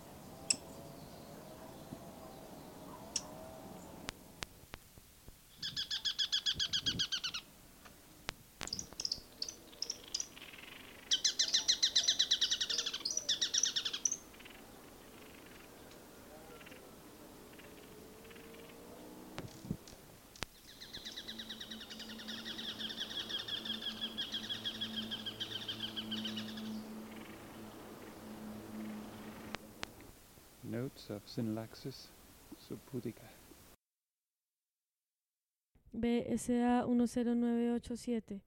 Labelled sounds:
Silvery-throated Spinetail (Synallaxis subpudica)
- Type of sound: song